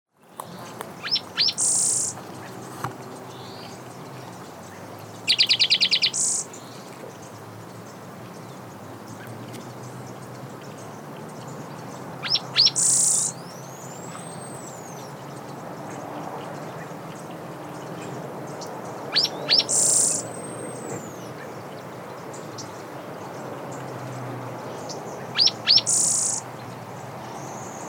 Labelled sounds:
Spotted Towhee (Pipilo maculatus)
- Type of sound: call, song
- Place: San Jose del Pacifico, Oaxaca, Mexico
- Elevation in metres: 2600
- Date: 2018-12-16 09:30
- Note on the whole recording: Calls and song from one of two birds in response to playback, perching up to 2m up in small shrubs at edge of lodge grounds